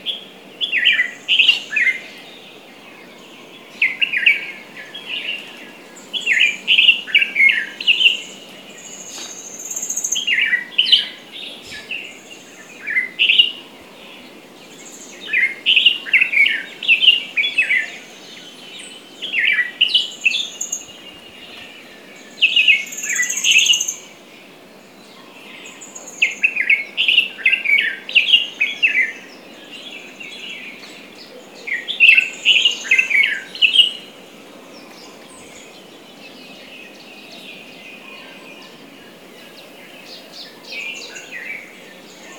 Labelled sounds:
Red-whiskered Bulbul (Pycnonotus jocosus)
- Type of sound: song